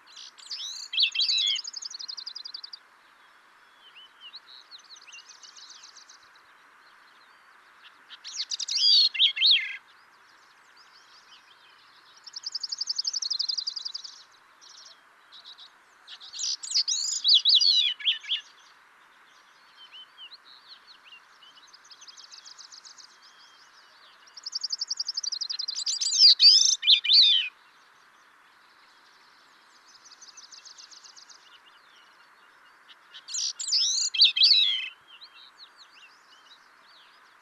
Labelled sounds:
Grey-cheeked Thrush (Catharus minimus)
- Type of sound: song